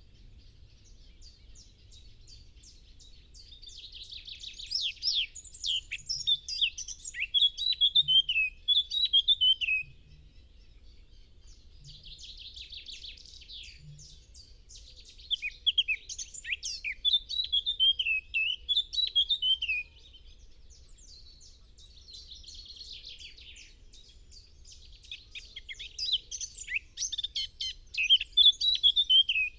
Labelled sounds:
Eurasian Blackcap (Sylvia atricapilla)
- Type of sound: song